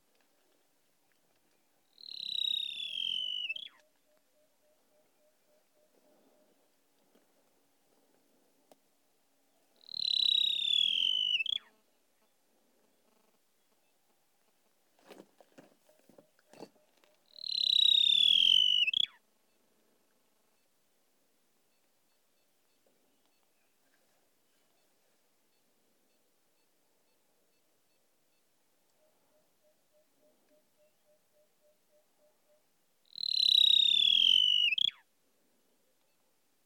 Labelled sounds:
African Rock Pipit (Anthus crenatus)
- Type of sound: also gives trilling s2a with end note (similar to other tswalu and groblershoop
- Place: tswalu kalahari, Kuruman, Northern Cape, South Africa
- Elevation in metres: 1200
- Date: 2013-10-13 06:30